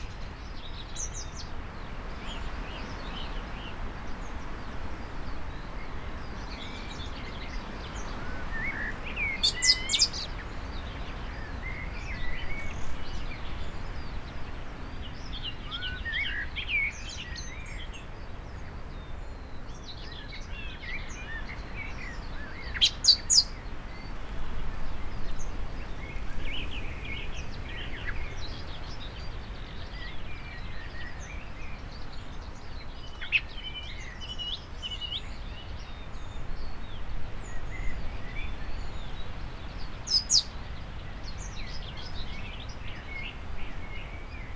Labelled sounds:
Common Blackbird (Turdus merula)